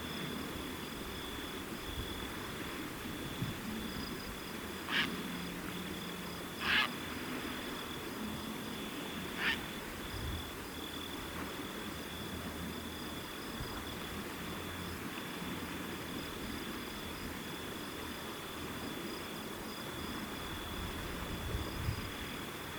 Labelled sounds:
Grey Heron (Ardea cinerea)
- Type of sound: call, flight call, nocturnal flight call
- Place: Monte do Roncanito, Mourão, Évora, Portugal
- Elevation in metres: 150
- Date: 2018-09-01 02:00